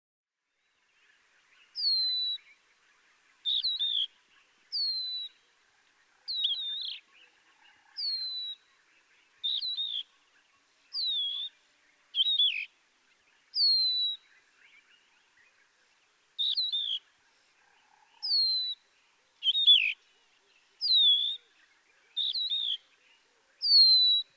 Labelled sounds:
Sooty Chat (Myrmecocichla nigra)